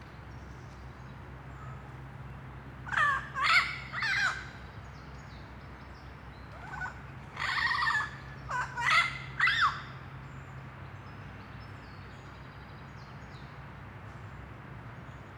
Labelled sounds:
Yellow-headed Amazon (Amazona oratrix)
- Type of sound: call